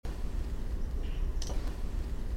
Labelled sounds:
Red-breasted Flycatcher (Ficedula parva)
- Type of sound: call
- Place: Quiberon, Morbihan, Bretagne, France
- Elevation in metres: 10
- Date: 2020-09-26 10:30